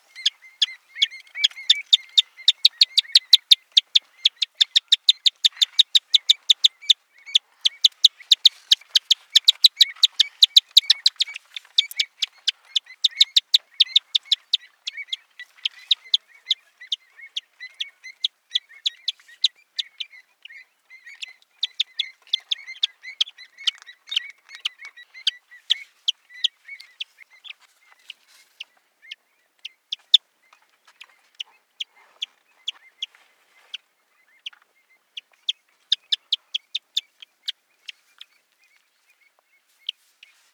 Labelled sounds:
Pied Avocet (Recurvirostra avosetta)
- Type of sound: call
- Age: juvenile
- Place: Hyères, Var, Provence-Alpes-Côte d'Azur, France
- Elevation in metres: 0
- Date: 2017-06-23 09:00